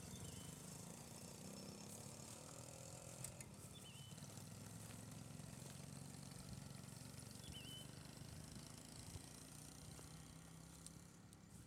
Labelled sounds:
Yellow-throated Longclaw (Macronyx croceus)
- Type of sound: song